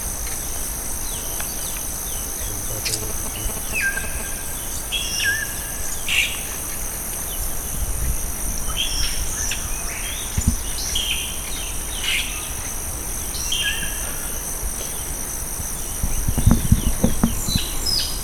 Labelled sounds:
White-eyed Starling (Aplonis brunneicapillus)